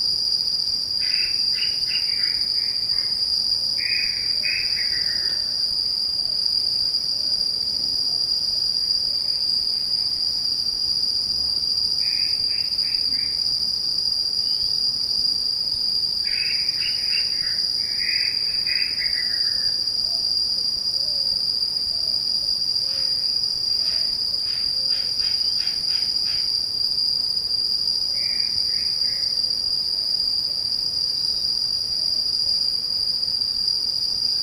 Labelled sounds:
Tataupa Tinamou (Crypturellus tataupa)